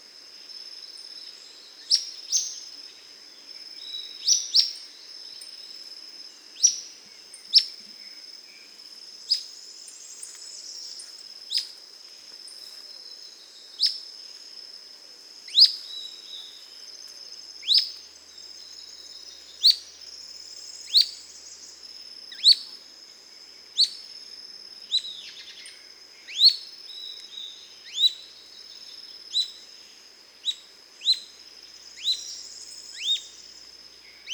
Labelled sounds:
Olivaceous Woodcreeper (Sittasomus griseicapillus)
- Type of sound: call